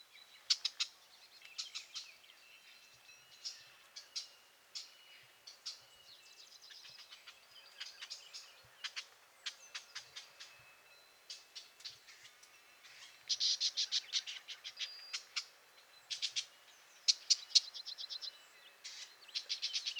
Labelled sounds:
Red-backed Shrike (Lanius collurio)
- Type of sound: alarm call, begging call
- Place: Arrondissement de Montbard (near Chassey), Côte-d'Or, Bourgogne-Franche-Comté, France
- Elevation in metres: 340
- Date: 2023-07-22 07:00